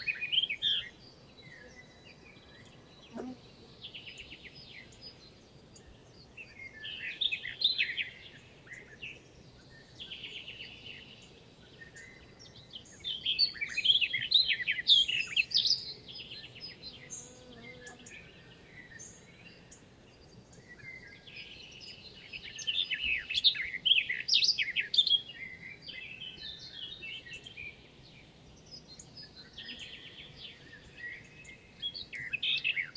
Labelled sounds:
Barred Warbler (Curruca nisoria)